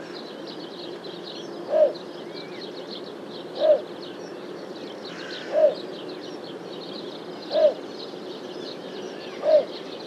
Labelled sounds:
Little Bittern (Ixobrychus minutus)
- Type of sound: song